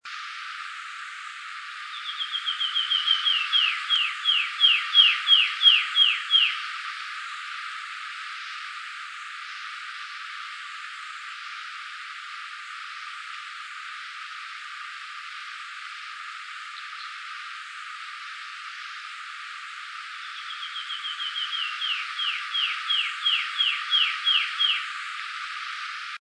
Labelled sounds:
Riverbank Warbler (Myiothlypis rivularis)
- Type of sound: song
- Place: Fazenda Angelim, Ubatuba SP, Brazil
- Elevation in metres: 60
- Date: 1999-10-11 00:00